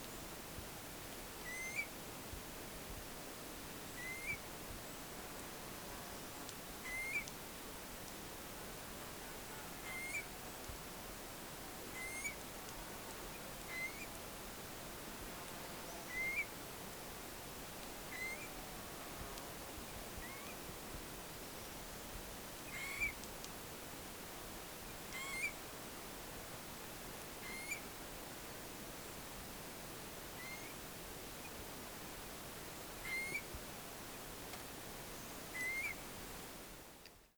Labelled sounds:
Azores Bullfinch (Pyrrhula murina)
- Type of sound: call